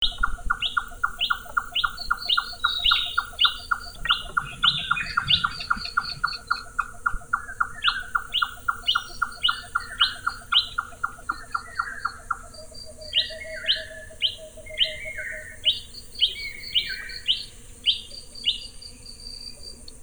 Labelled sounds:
Jungle Nightjar (Caprimulgus indicus)
- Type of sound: call
- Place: Bondla Wildlife Sanctuary, North Goa, Goa, India
- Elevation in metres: 320
- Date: 2010-05-01 06:30